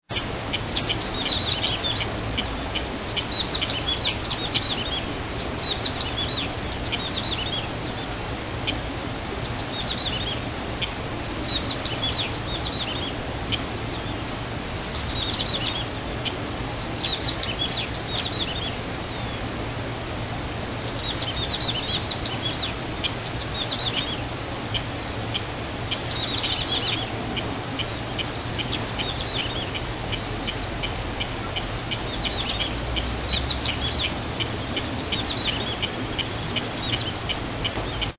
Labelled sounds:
Slaty-breasted Rail (Lewinia striata)
- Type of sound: song
- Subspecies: taiwanus
- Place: Sihcao Wetlands, Taiwan
- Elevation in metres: 20
- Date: 2008-07-14 06:03
- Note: 'ka-ka-ka-ka...'